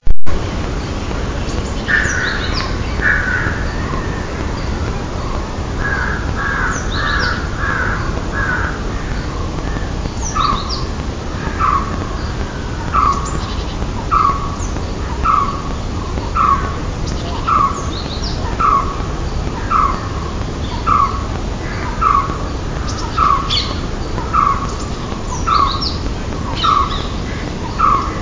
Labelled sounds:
Cinereous Tit (Parus cinereus)
- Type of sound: call
- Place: Indian Institute of Science Bangalore (near Bengaluru), Bangalore Urban, Karnataka, India
- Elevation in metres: 950
- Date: 2015-04-02 18:00